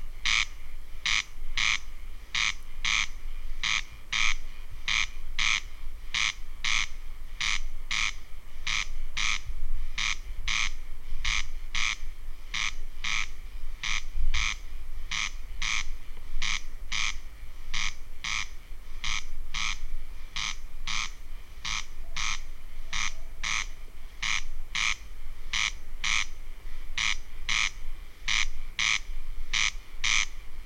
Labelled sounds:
Corn Crake (Crex crex)
- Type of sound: song